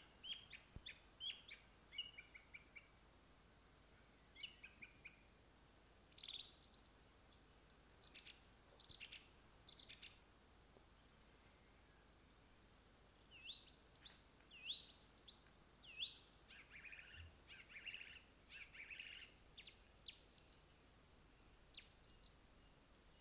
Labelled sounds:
Song Thrush (Turdus philomelos)
- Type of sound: song